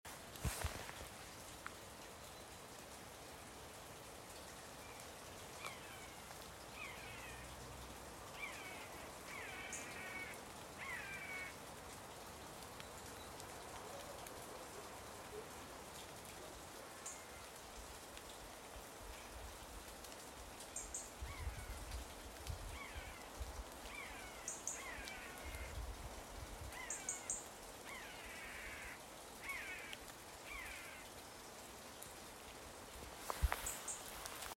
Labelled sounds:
Common Buzzard (Buteo buteo)
- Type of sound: alarm call, call
- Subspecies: buteo
- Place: PN del Montseny, El Vallès Oriental, Barcelona, Catalonia, Spain
- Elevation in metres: 1200
- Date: 2020-11-28 14:30